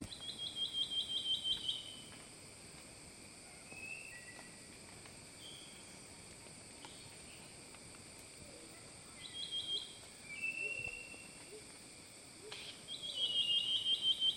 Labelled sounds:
Frilled Monarch (Arses telescopthalmus)
- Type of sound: call
- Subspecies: henkei
- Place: Varirata National Park, National Capital District, Papua New Guinea
- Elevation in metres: 850
- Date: 2014-10-08 08:00
- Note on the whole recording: A male calling on a branch 5 metres high